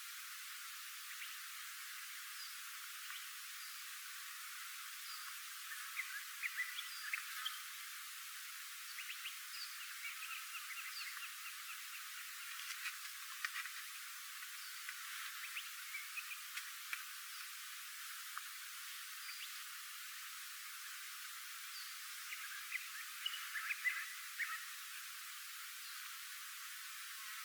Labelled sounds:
Curve-billed Thrasher (Toxostoma curvirostre)
- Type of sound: song